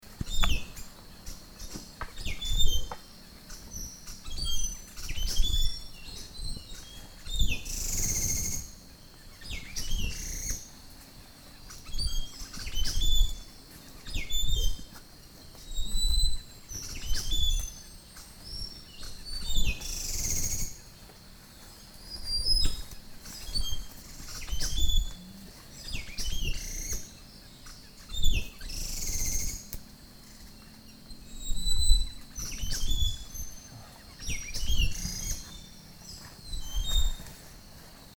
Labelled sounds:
Mountain Tailorbird (Phyllergates cucullatus)
- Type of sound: song
- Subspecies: riedeli
- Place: Gunung Ambang, Sulawesi, Indonesia
- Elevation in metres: 1300
- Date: 2011-08-17 07:00
- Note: Not seen. These are very unusual vocalisations for this species but I am 99% confident of the ID